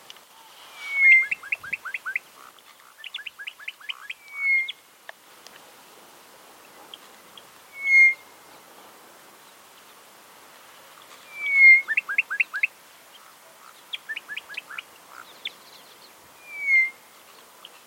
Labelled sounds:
Bokmakierie (Telophorus zeylonus)
- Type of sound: call
- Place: Grahamstown, Western District, Eastern Cape, South Africa
- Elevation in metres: 600
- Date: 2016-04-19 16:00
- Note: Two birds heard calling in duet in low bush veld